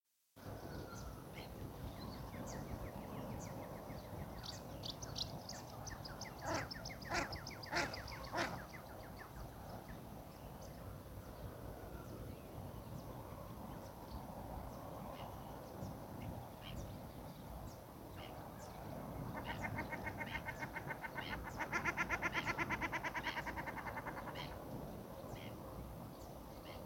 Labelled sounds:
Common Shelduck (Tadorna tadorna)
- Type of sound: call, song
- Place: Moncarapacho, Olhão, Faro District, Portugal
- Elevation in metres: 10
- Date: 2022-04-24 09:00